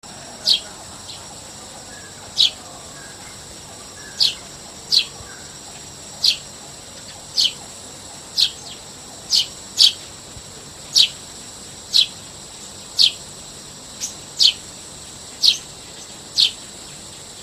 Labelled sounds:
Eurasian Tree Sparrow (Passer montanus)
- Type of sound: call
- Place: Malaysia